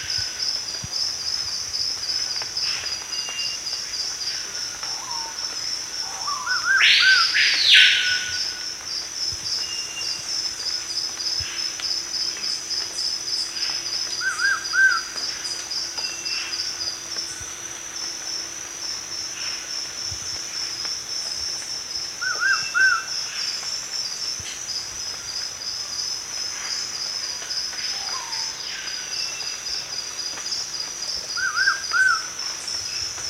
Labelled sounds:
Collared Trogon (Trogon collaris)